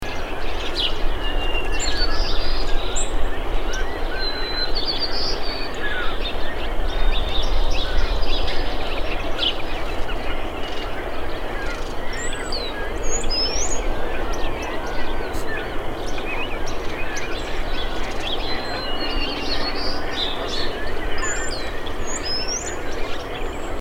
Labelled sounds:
White-crowned Sparrow (Zonotrichia leucophrys)
- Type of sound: song
- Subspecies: gambelii
- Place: Humboldt, SK, Canada
- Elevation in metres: 550
- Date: 2013-05-05 06:59
- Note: poor recording Recorded on a Marantz PMD661 recorder using a Sennheiser ME66 microphone